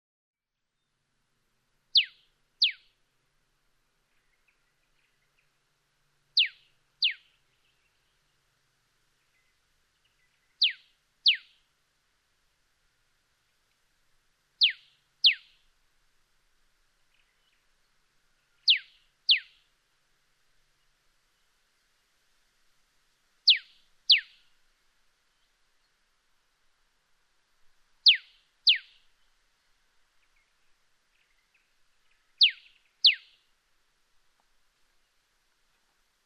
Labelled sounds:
Eastern Yellow Robin (Eopsaltria australis)
- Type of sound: call
- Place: Railway Dam, Victoria, Australia
- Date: 2023-10-29 09:00